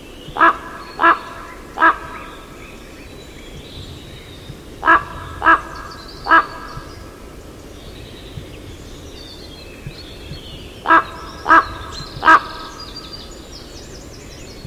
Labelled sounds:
Northern Raven (Corvus corax)
- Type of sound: call